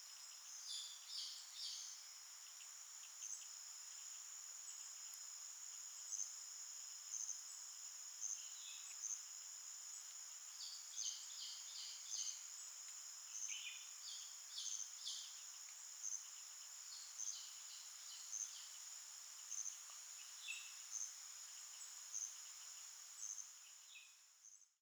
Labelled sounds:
Andaman Serpent Eagle (Spilornis elgini)